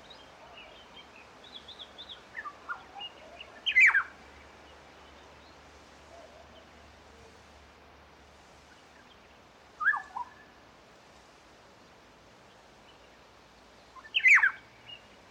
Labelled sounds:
Black-headed Oriole (Oriolus larvatus)
- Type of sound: song